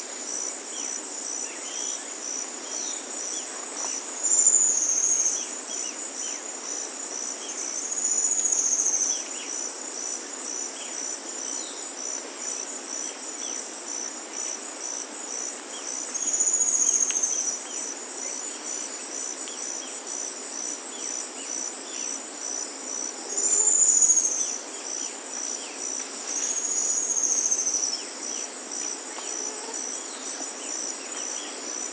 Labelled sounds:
Rufous-backed Stipplethroat (Epinecrophylla haematonota)
- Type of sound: song